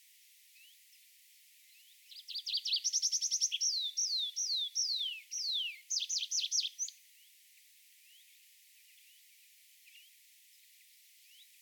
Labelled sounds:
Tree Pipit (Anthus trivialis)